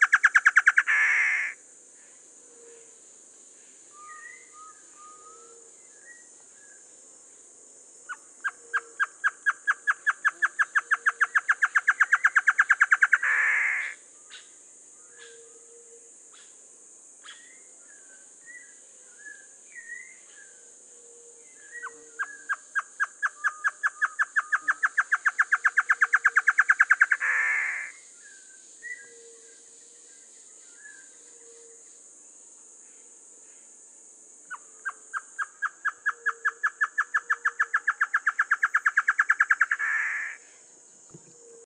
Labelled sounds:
Great Antshrike (Taraba major)
- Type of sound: song